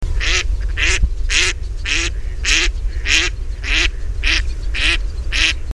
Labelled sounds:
Eastern Spot-billed Duck (Anas zonorhyncha)
- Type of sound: call
- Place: Happy Island, Hebei, China
- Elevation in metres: 10